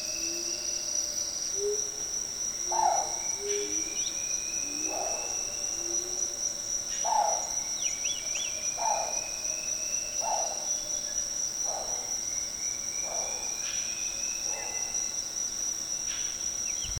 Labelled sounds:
Philippine Frogmouth (Batrachostomus septimus)
- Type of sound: call